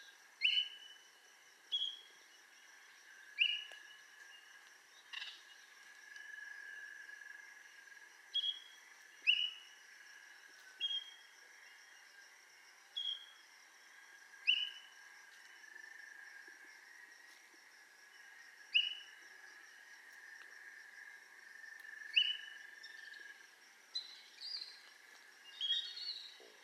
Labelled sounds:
Streak-backed Oriole (Icterus pustulatus)
- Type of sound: dawn song